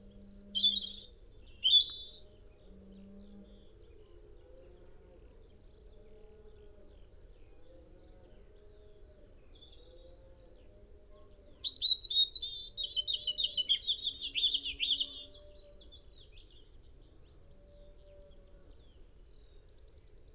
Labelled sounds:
European Robin (Erithacus rubecula)
- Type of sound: song